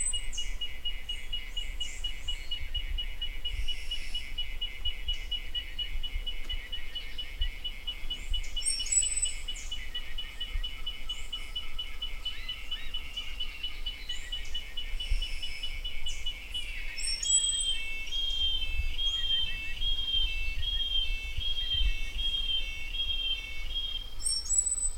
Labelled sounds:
White-bellied Dacnis (Dacnis albiventris)
- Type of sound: song